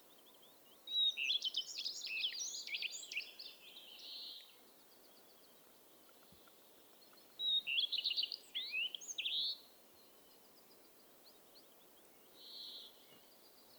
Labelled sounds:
Common Redstart (Phoenicurus phoenicurus)
- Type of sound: song